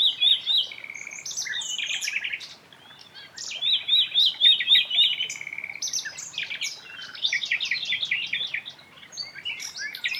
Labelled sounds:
Common Nightingale (Luscinia megarhynchos)
- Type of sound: song